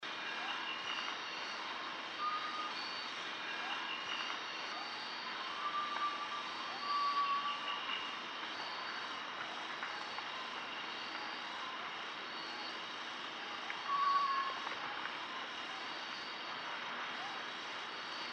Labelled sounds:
Grey Tinamou (Tinamus tao)
- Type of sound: song
- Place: Parque Estadual Chandless, Santa Rosa do Purus, Acre, Brazil
- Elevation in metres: 265
- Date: 2008-08-04 18:53
- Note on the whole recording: DCB 625-18a, two or three individuals singing